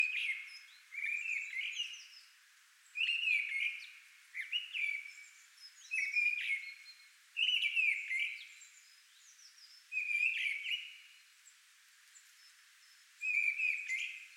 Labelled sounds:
Mistle Thrush (Turdus viscivorus)
- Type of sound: song
- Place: Arrondissement de Marche-en-Famenne (near Érezée), Luxembourg, Région Wallonne, Belgium
- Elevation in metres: 260
- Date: 2023-02-25 15:30